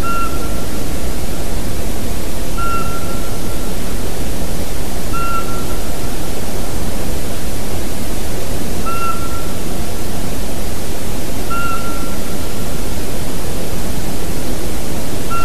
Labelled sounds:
Eurasian Pygmy Owl (Glaucidium passerinum)